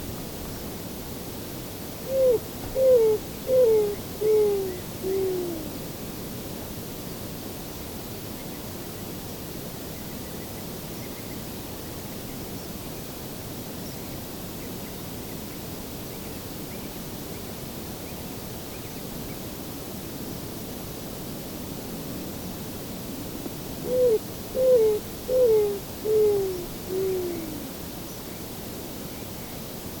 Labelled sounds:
Greater Roadrunner (Geococcyx californianus)
- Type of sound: song
- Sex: male
- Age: adult
- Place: Box Canyon Rd, Pima County, Arizona, United States
- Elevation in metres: 1300
- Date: 2020-04-03 07:30
- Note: Normalized in Audacity. Individual vocalizing from the top of a mesquite, counter-singing with another distant male, not heard in the recording